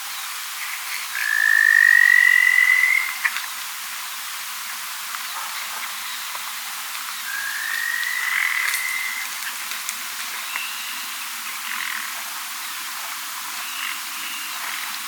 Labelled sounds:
Spotted Honeyguide (Indicator maculatus)